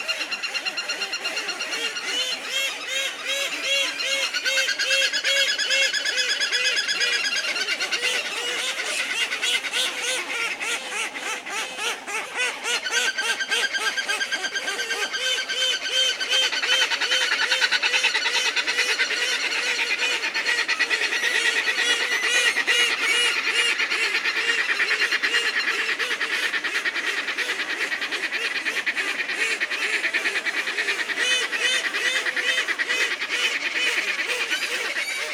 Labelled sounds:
Westland Petrel (Procellaria westlandica)